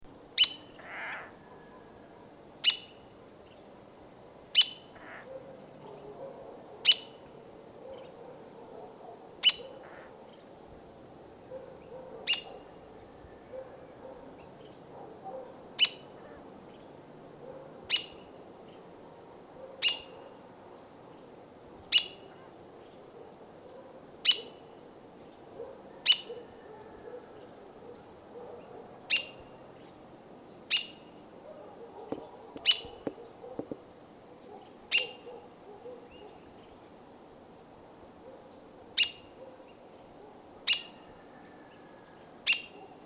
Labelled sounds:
Squirrel Cuckoo (Piaya cayana)
- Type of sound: call
- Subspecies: mexicana
- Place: Sonora, Mexico
- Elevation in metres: 550
- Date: 2013-12-15 07:30
- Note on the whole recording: Calling from tropical deciduous forest